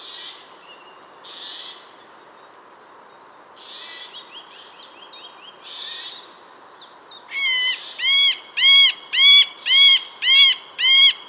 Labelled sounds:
Middle Spotted Woodpecker (Dendrocoptes medius)
- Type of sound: song